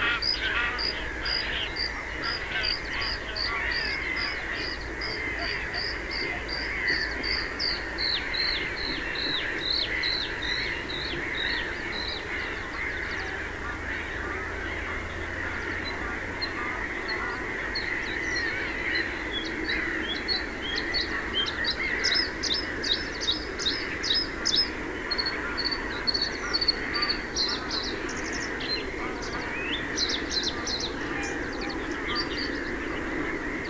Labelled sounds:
Bluethroat (Luscinia svecica)
- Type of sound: song